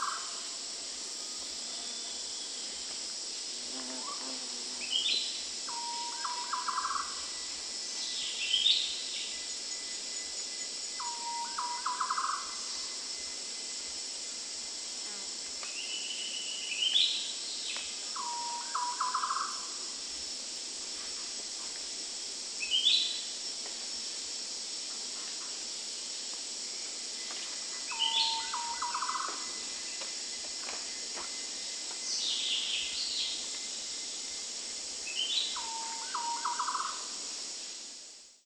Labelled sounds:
Green Broadbill (Calyptomena viridis)
- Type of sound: song